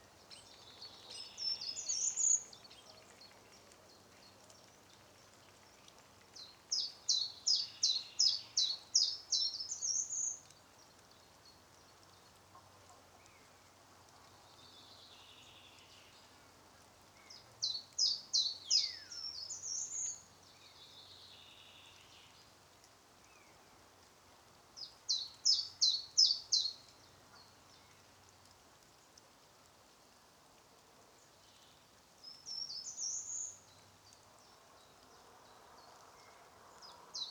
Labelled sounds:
Common Chiffchaff (Phylloscopus collybita)
- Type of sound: song